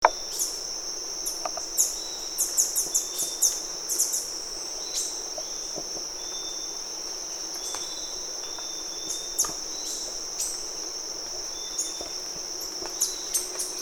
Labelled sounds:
Green-headed Tanager (Tangara seledon)
- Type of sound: call
- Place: Santa Cruz Cabrália, Bahia, Brazil
- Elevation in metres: 130
- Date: 2014-06-01 06:30
- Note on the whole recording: FCF01031 - Fonoteca Casa da Floresta